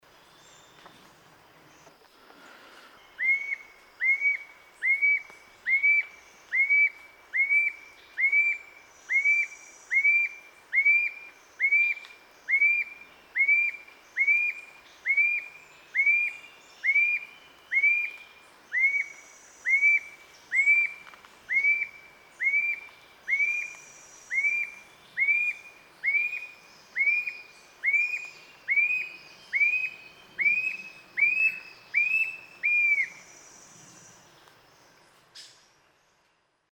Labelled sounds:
Grey-hooded Attila (Attila rufus)
- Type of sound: Variant of normal song
- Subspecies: rufus
- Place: Parque do Zizo, Sao Paulo state, Brazil
- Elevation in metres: 650
- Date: 2006-11-08 13:57
- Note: Humid forest - an exceptionally long phrase (30 secs) of the characteristic song